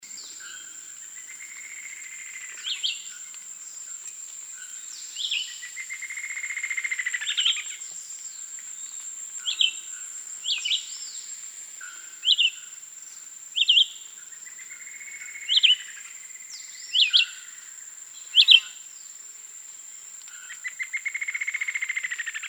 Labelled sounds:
Bahia Antwren (Herpsilochmus pileatus)
- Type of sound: song
- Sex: female, male
- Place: Camamu, BA. Near Orojó, Brazil
- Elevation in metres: 160
- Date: 2001-11-04 06:56